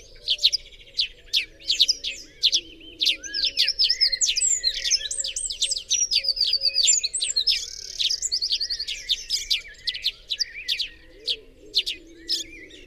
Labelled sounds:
Eurasian Tree Sparrow (Passer montanus)